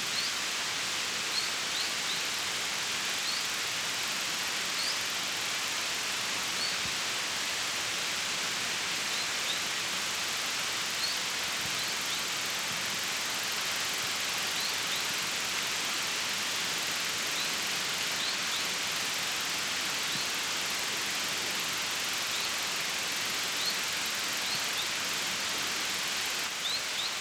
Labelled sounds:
Salvadori's Antwren (Myrmotherula minor)